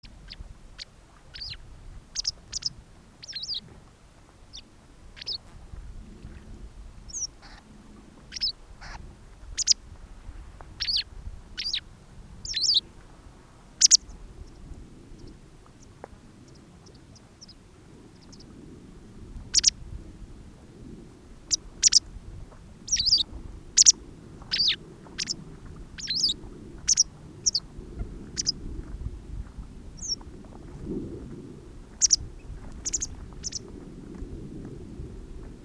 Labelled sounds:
White Wagtail (Motacilla alba)
- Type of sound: call
- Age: adult
- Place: Tonya Avangardnaya, Kamyzyaksky District, Astrakhan Oblast, Russian Federation
- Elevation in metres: -30
- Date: 2023-09-09 08:00